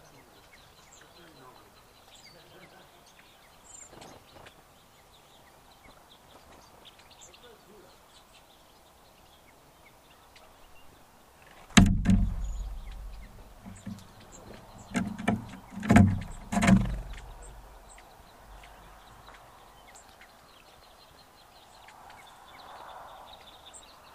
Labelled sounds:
Long-tailed Tit (Aegithalos caudatus)
- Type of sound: call